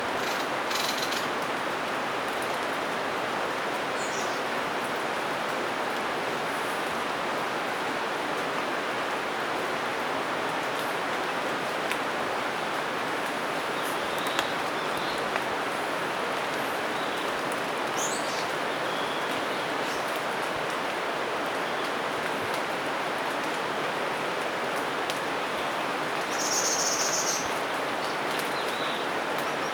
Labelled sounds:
Rusty Laughingthrush (Pterorhinus poecilorhynchus)
- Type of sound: alarm call, call
- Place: Taiwan, Yilan County, Taiwan Province
- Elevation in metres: 380
- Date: 2019-12-28 14:34
- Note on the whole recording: Alarm call given by a small flock alert of our presence. Most loudly hear at 0:00-0:02, 0:30, 1:07. Single beeps or burps between 0:30 - 1:00 are also their murmurs